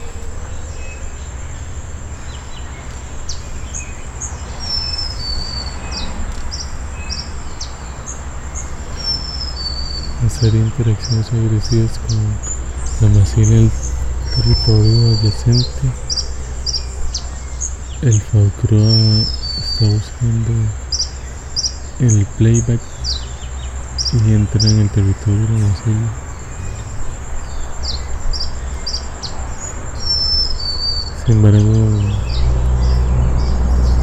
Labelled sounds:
Scaly-breasted Hummingbird (Phaeochroa cuvierii)
- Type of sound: song